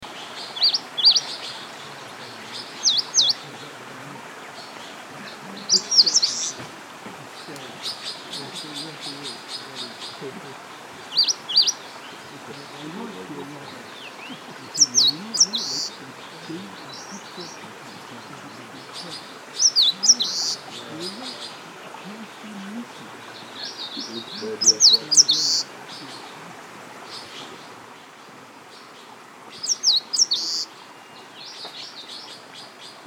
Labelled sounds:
Eastern Crowned Warbler (Phylloscopus coronatus)
- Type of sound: call, song
- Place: c6km NNW of Changqing town, Shaanxi, China
- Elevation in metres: 1200
- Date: 2012-06-24 12:00
- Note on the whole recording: Same bird as on XC113352. The bird was several km north of the point indicated on the map, in small trees on the edge of agricultural land with the forest proper on the nearside hillsides